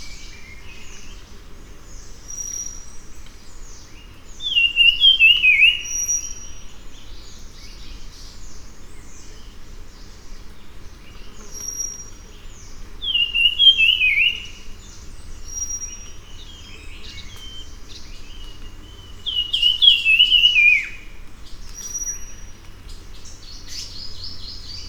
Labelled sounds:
Brown-cheeked Fulvetta (Alcippe poioicephala)
- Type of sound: call